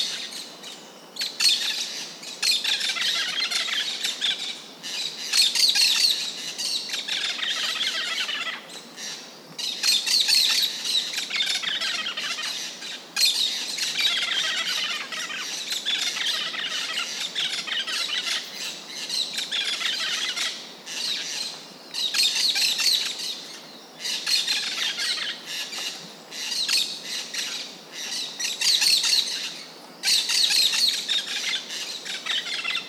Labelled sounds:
Plain Parakeet (Brotogeris tirica)